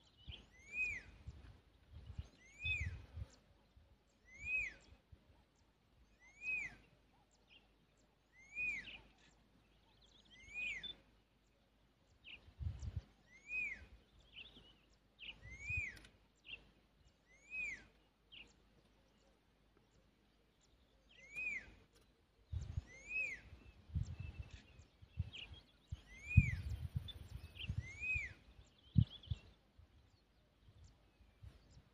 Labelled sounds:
Friedmann's Lark (Mirafra pulpa)
- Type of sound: song